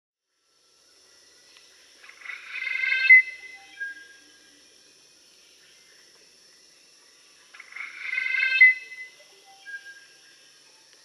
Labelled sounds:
Malayan Black Magpie (Platysmurus leucopterus)
- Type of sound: call
- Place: Yong trail. Taman Negara, Pahang, Malaysia
- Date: 2014-05-31 10:00